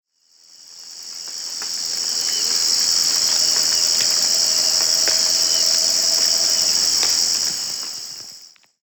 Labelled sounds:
Middle American Screech Owl (Megascops guatemalae)
- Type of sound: song
- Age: adult
- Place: La Esmeralda, Santa María Chimalapa, Oaxaca, Mexico
- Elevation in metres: 100
- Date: 2022-11-25 6:04
- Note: Low soft trill, same as XC773025